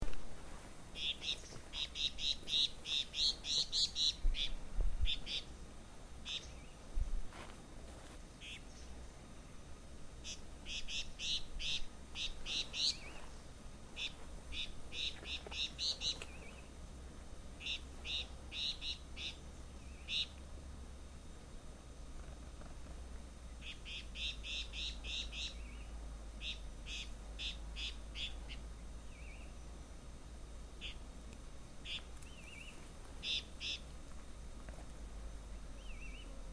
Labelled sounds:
Steere's Liocichla (Liocichla steerii)
- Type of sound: call
- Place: Xiulin Township, Hualien County, Taiwan Province, Taiwan
- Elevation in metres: 2800
- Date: 2018-09-09 07:00